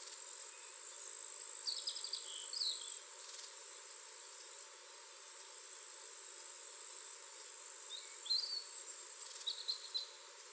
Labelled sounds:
European Robin (Erithacus rubecula)
- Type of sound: song